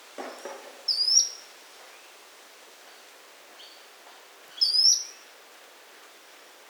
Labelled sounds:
Ochre-lored Flatbill (Tolmomyias flaviventris)
- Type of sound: call
- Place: Ecoparque Los Besotes, Valledupar, Cesar, Colombia
- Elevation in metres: 900
- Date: 2018-12-08 08:00